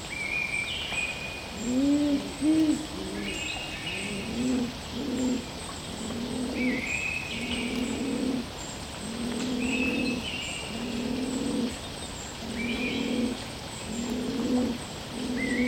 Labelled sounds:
Powerful Owl (Ninox strenua)